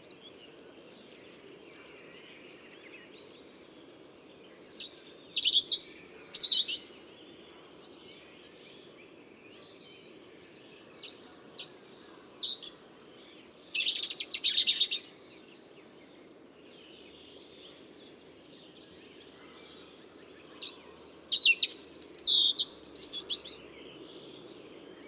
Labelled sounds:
European Robin (Erithacus rubecula)
- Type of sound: song